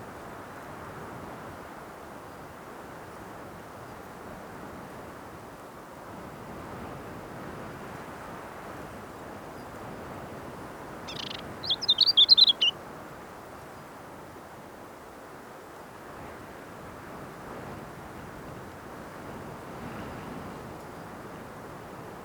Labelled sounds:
African Desert Warbler (Curruca deserti)